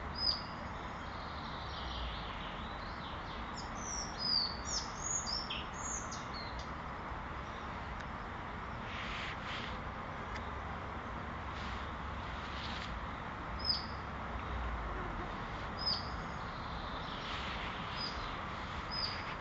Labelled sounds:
Collared Flycatcher (Ficedula albicollis)